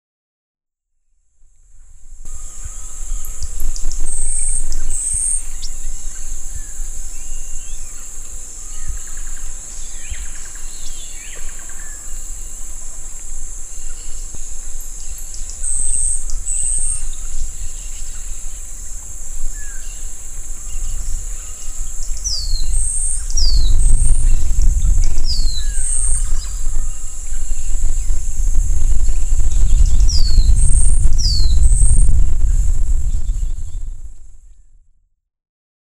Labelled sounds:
Yellow-browed Sparrow (Ammodramus aurifrons)
- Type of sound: song
- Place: Ramal Seringal Cachoeira, Xapuri, Acre, Brazil
- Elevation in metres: 260
- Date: 2013-06-23 16:00